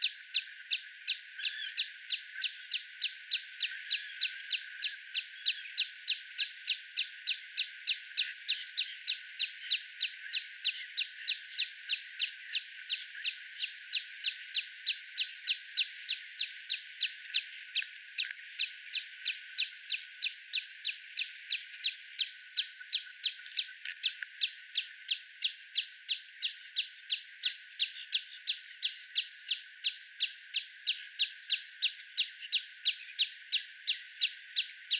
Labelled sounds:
Wood Sandpiper (Tringa glareola)
- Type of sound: alarm call